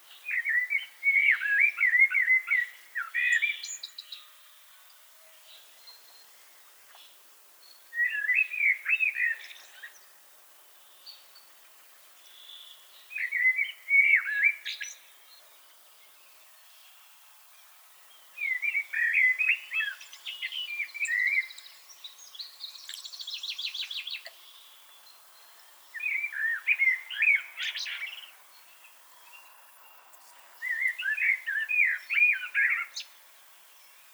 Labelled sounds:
Common Blackbird (Turdus merula)
- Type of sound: song